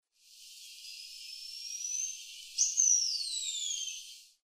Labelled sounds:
Yellow-crested Manakin (Heterocercus flavivertex)
- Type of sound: song
- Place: La Pedregoza, Puerto Carreño, Vichada, Colombia
- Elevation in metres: 60
- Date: 2013-01-05 07:15